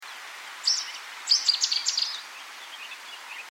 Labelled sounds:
Cetti's Warbler (Cettia cetti)
- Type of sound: song
- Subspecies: orientalis
- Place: HaGalil HaElyon, North District, Israel
- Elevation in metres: 60
- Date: 2013-11-15 15:00